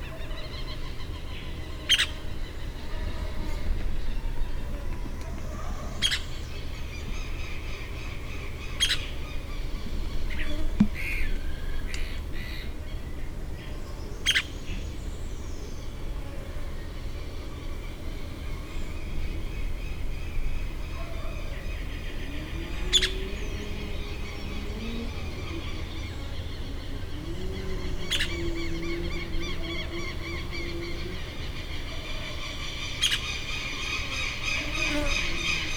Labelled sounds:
White-spotted Woodpecker (Veniliornis spilogaster)
- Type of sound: call